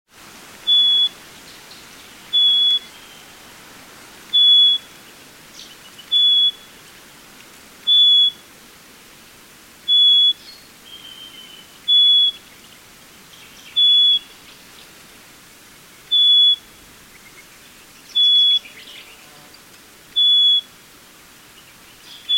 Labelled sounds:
Black Honeyeater (Sugomel niger)
- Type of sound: song
- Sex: male
- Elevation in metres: 60
- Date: 2018-07-02 09:42
- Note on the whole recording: Male singing from top of Grevillea refracta. Local irruption into area. Recording amplified ~7 dB, and noise below ~1000 Hz reduced